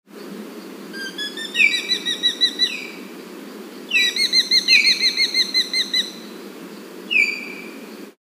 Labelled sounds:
Oriental Hobby (Falco severus)
- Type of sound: call
- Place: Paya Wa east transect, Alaungdaw Kathapa National Park, Myanmar
- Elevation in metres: 530
- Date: 2006-09-12 09:39